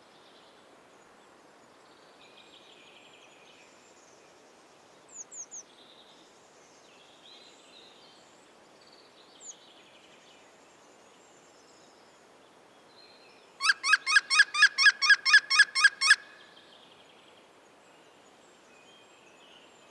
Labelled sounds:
European Green Woodpecker (Picus viridis)
- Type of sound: song